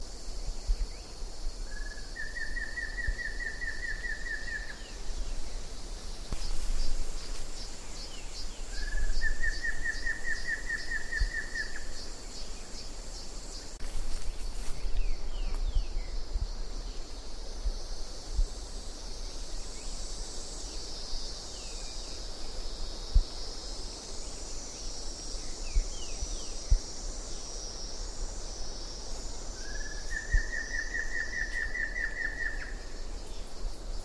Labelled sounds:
Giant Antshrike (Batara cinerea)
- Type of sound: song
- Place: Estação Ecológica Mata Preta, Abelardo Luz, Santa Catarina, Brazil
- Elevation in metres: 950
- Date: 2013-12-09 09:30